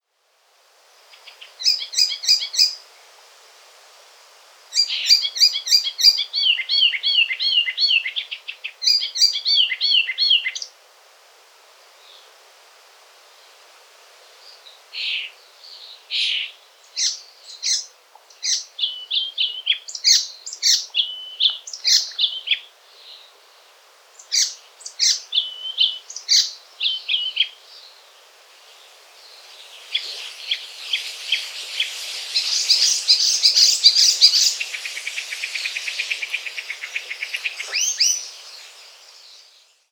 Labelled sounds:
Icterine Warbler (Hippolais icterina)
- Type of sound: song
- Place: Saltfjärden, Kirkkonummi, Uusimaa, Finland
- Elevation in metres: 0
- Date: 2017-06-18 12:12